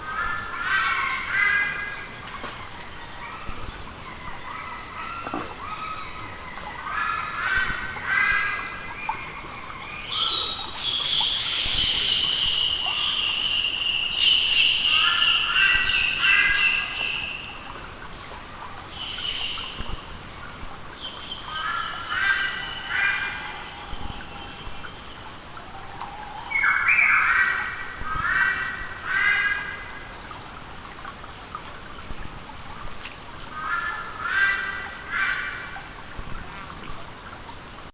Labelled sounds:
Red-billed Brushturkey (Talegalla cuvieri)
- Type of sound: call
- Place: Salawati Island, Papua Barat, Indonesia
- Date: 1997-08-23 10:18